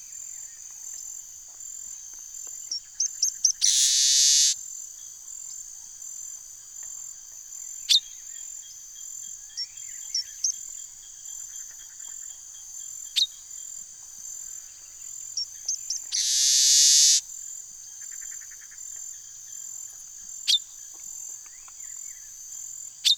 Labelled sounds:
Red-breasted Blackbird (Leistes militaris)